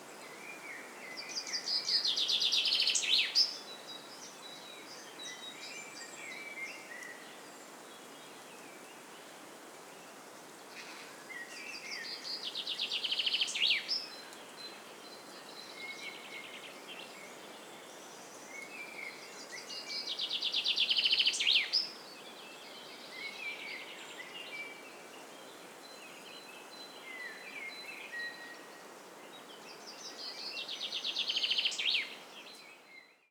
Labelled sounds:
Common Chaffinch (Fringilla coelebs)
- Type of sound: song